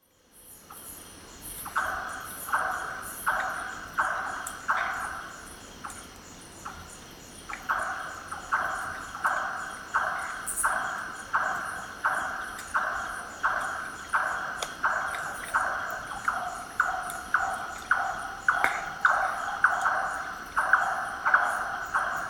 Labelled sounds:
Large-tailed Nightjar (Caprimulgus macrurus)
- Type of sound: song
- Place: Bardia National Park, Bheri, Mid-Western Region, Nepal
- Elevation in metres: 160
- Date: 2012-03-19 21:30